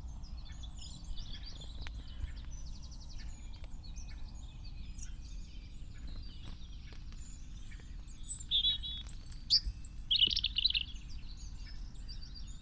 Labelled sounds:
European Robin (Erithacus rubecula)
- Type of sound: song